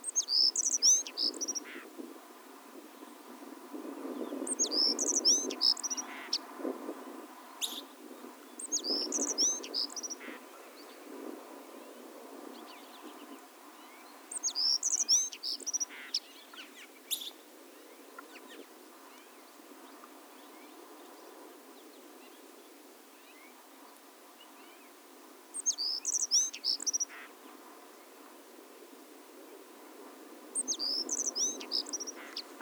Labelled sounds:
Kozlov's Accentor (Prunella koslowi)
- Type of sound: song